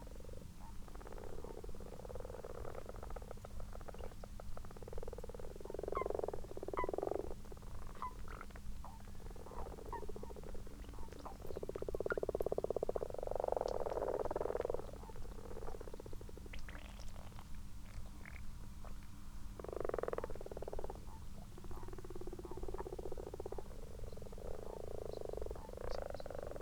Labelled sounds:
Common Frog (Rana temporaria)
- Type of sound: advertisement call